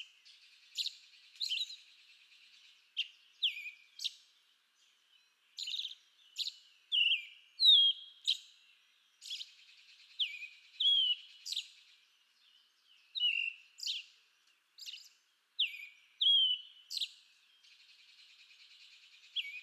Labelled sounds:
American Robin (Turdus migratorius)
- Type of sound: song